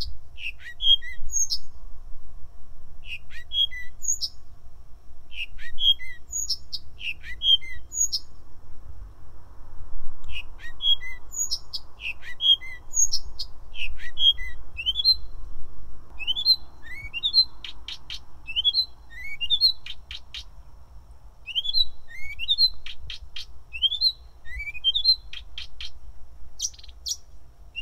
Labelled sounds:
Blyth's Reed Warbler (Acrocephalus dumetorum)